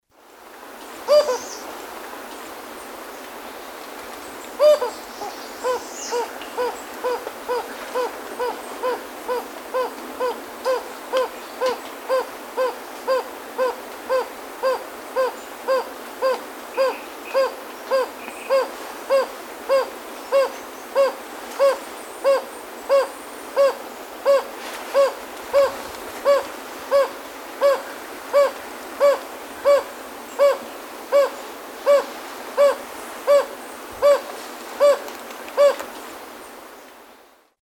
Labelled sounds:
Jocotoco Antpitta (Grallaria ridgelyi)
- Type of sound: call, song, calls
- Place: Zamora-Chinchipe: Tapichalaca reserve, Quebrada Honda, Ecuador
- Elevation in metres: 2500